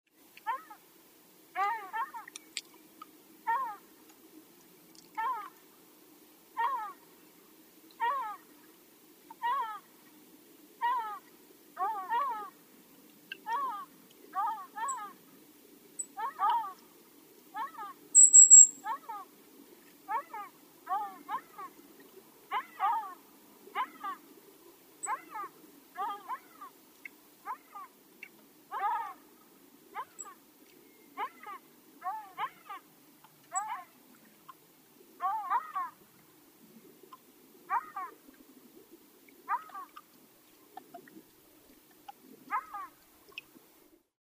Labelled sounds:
Yellow-legged Gull (Larus michahellis)
- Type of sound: call
- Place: Bad Tölz-Wolfratshausen (near Jachenau), Oberbayern, Bayern, Germany
- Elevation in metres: 850
- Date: 2020-02-19 22:00